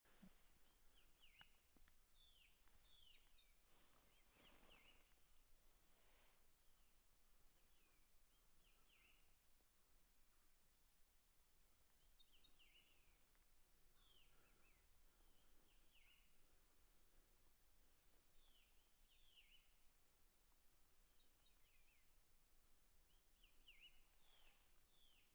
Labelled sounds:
Hodgson's Treecreeper (Certhia hodgsoni)
- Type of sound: song
- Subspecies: khamensis
- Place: Baxi forest, nr RuoErGai (lower section) Sichuan, China
- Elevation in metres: 3100
- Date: 2016-05-26 09:00